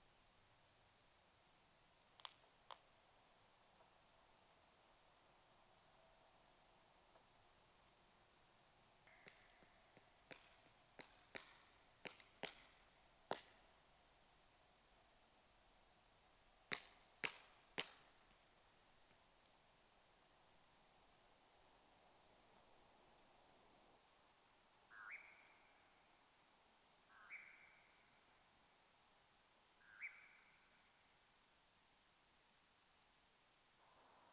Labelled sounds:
European Nightjar (Caprimulgus europaeus)